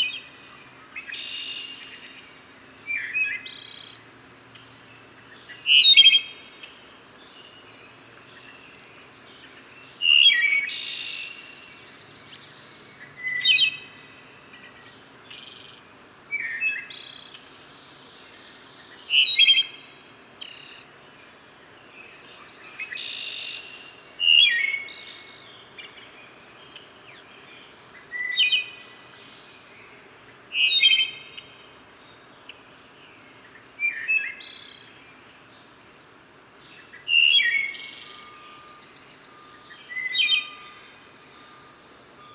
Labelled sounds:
Wood Thrush (Hylocichla mustelina)